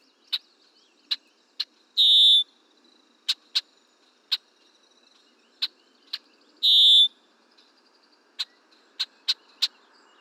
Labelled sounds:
Red-winged Blackbird (Agelaius phoeniceus)